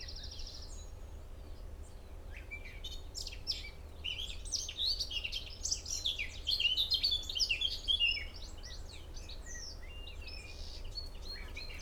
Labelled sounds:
Eurasian Blackcap (Sylvia atricapilla)
- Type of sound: song